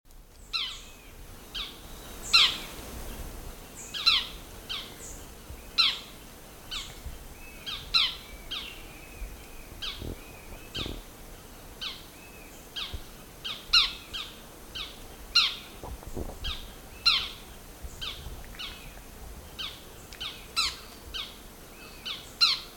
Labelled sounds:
Saffron-crested Tyrant-Manakin (Neopelma chrysocephalum)
- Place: PNN Chiribiquete, cunaré- Amú, Colombia
- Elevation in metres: 350
- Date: 2001-01-02